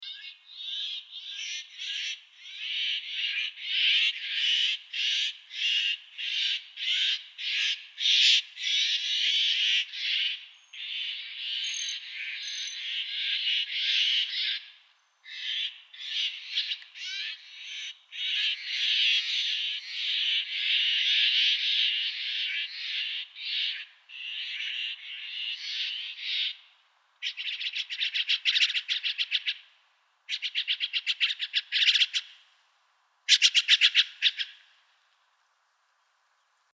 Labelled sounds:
Steller's Jay (Cyanocitta stelleri)
- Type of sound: alarm call
- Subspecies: macrolopha
- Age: adult
- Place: Scott Able Canyon, Sacramento Mountains, Otero County, New Mexico, United States
- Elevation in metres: 2600
- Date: 2020-06-18 07:36
- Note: scolding a perched Cooper's Hawk, then chasing it in flight (silent in flight)